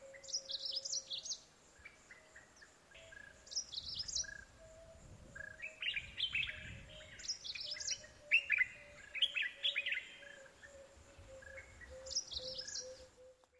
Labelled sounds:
Yellow-fronted Canary (Crithagra mozambica)
- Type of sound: song
- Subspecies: caniceps
- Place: Dômes de Fabedougou, Comoé, Burkina Faso
- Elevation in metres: 340
- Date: 2017-07-02 08:30